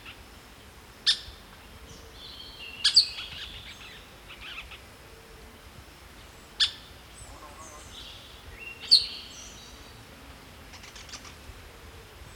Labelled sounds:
Streaked Flycatcher (Myiodynastes maculatus)
- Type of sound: call